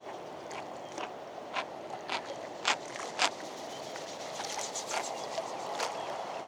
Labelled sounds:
Red-breasted Merganser (Mergus serrator)
- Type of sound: flight call
- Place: Lövöbådan, Västerbottens län, Sweden
- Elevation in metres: 0
- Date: 2019-05-10 07:00